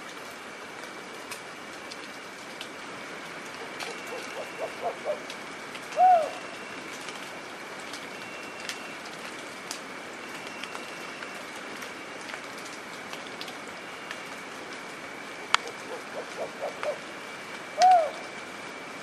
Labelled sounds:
Rufous-banded Owl (Strix albitarsis)
- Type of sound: song